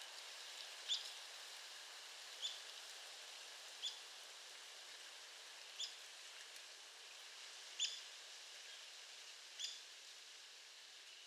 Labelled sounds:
Arizona Woodpecker (Leuconotopicus arizonae)